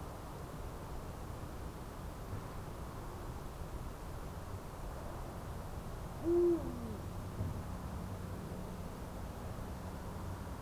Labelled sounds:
Eurasian Eagle-Owl (Bubo bubo)
- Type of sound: song